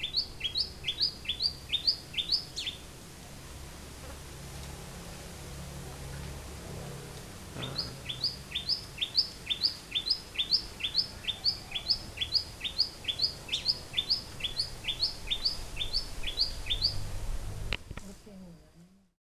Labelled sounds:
Common Tailorbird (Orthotomus sutorius)
- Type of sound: song